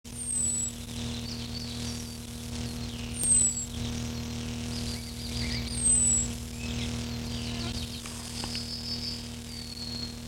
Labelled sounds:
Pine Bunting (Emberiza leucocephalos)
- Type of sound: alarm call
- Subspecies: leucocephalos
- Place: Ekhirit-Bulagatsky District, Irkutskaya oblast', Russian Federation
- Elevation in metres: 550
- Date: 1993-06-14 13:00